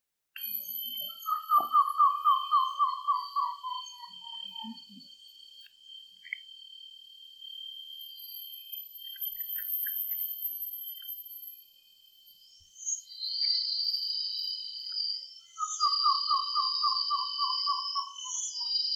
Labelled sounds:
Diard's Trogon (Harpactes diardii)
- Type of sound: song
- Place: Tambon Phukhao Thong, Amphoe Sukhirin, Chang Wat Narathiwat, Thailand
- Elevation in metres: 280
- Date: 2021-04-10 15:30